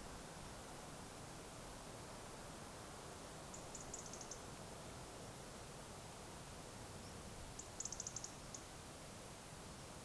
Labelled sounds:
European Robin (Erithacus rubecula)